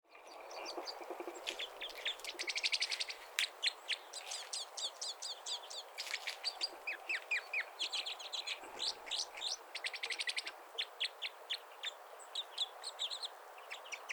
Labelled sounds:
Two-barred Crossbill (Loxia leucoptera)
- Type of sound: song
- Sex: male
- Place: Gmina Lipowiec Kościelny, mławski, mazowieckie, Poland
- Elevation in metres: 160
- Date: 2014-02-27 14:30